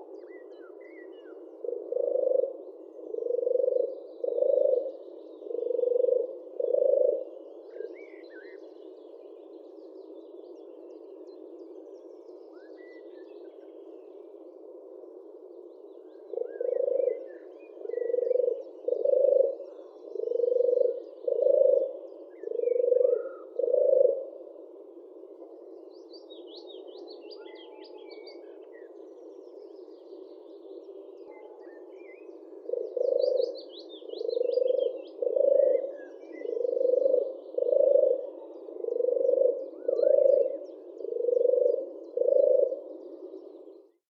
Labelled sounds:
European Turtle Dove (Streptopelia turtur)
- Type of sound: song